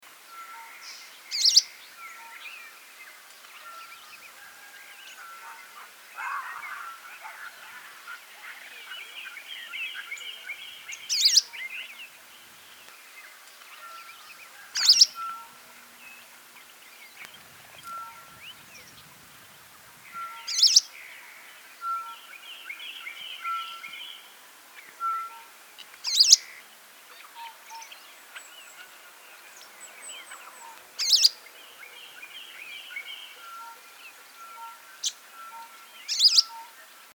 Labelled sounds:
Streaky Seedeater (Crithagra striolata)
- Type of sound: song
- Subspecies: striolata
- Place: Ngorongoro Conservation Area, crater rim: Simba campsite A, Tanzania
- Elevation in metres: 2300
- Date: 2017-11-04 13:56